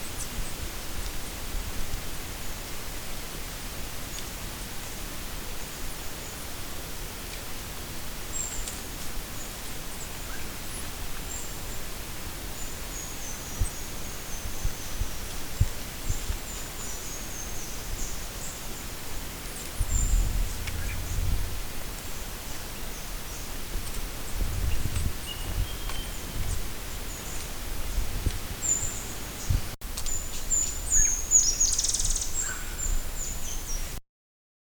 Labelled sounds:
Red-winged Fairywren (Malurus elegans)